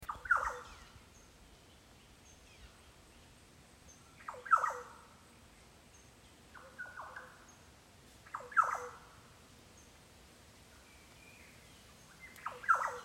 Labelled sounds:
Green Oriole (Oriolus flavocinctus)
- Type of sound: song
- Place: Kutini-Payamu (Iron Range) National Park (CYPAL) (near Lockhart), Cook Shire, Queensland, Australia
- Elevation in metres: 70
- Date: 2022-09-23 14:45
- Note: Two birds calling in dence vegetation near the rainforest campground